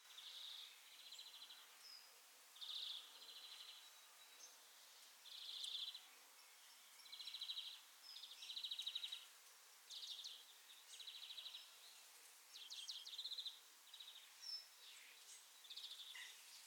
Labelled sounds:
European Greenfinch (Chloris chloris)
- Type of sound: song
- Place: Arrondissement Roeselare (near Roeselare), West-Vlaanderen, Vlaams Gewest, Belgium
- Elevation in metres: 20
- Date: 2023-03-19 16:30